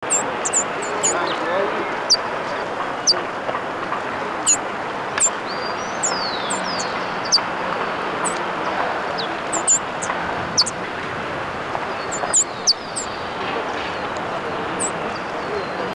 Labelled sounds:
Cinereous Conebill (Conirostrum cinereum)
- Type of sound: contact chirps
- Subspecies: cinereum
- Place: Cusco city, Peru
- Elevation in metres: 3300
- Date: 2007-10-28 09:00
- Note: Flock of 14 birds